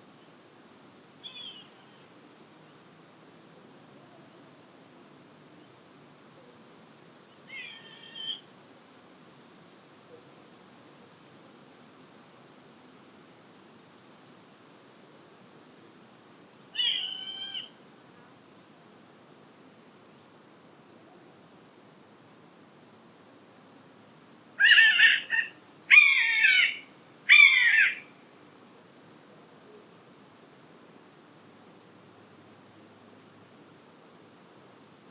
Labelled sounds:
Common Buzzard (Buteo buteo)
- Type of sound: begging call